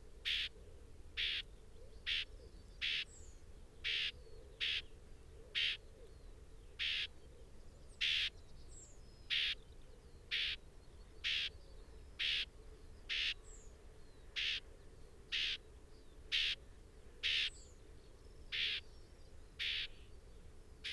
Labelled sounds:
Common Whitethroat (Curruca communis)
- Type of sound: call